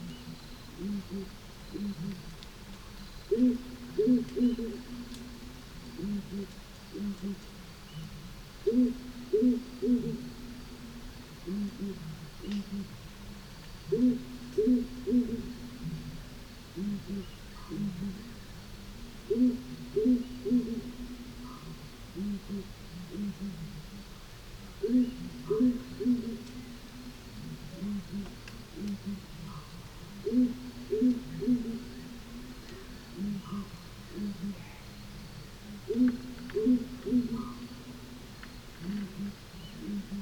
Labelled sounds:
Southern Ground Hornbill (Bucorvus leadbeateri)
- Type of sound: song